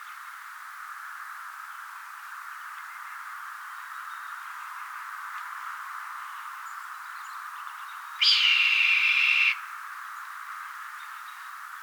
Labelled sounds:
Red-tailed Hawk (Buteo jamaicensis)
- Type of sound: call